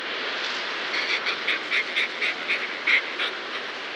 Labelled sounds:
Northern Fulmar (Fulmarus glacialis)
- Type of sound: call, flight call
- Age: adult
- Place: Arrondissement d'Abbeville (near Ault), Somme, Hauts-de-France, France
- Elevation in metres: 20
- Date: 2023-04-21 15:00
- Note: Calls in flight before landing on the nest site. Not a good record due to the sound of the wave on the pebble each. +6dB, HPF filter 1000Hz -6dB